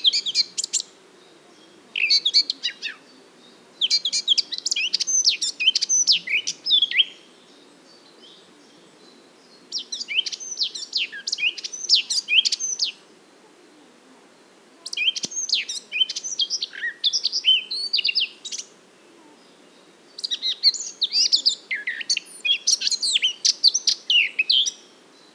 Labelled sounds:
Eurasian Blackcap (Sylvia atricapilla)